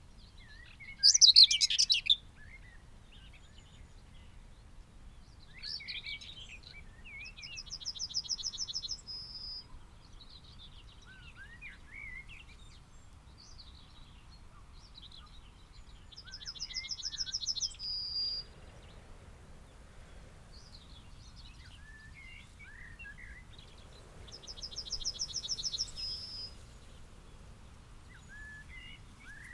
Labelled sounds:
Common Whitethroat (Curruca communis)
- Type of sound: song